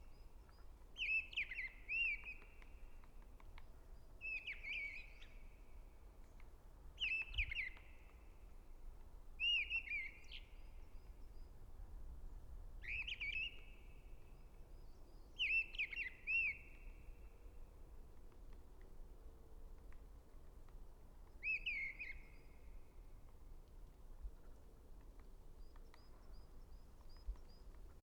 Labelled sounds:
Mistle Thrush (Turdus viscivorus)
- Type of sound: song